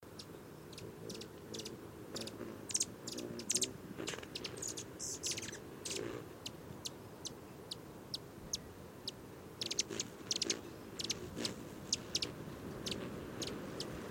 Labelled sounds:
Lucifer Sheartail (Calothorax lucifer)
- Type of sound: call
- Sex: female
- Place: Terlingua, Brewster County, Texas, United States
- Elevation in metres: 900
- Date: 2015-03-26 12:30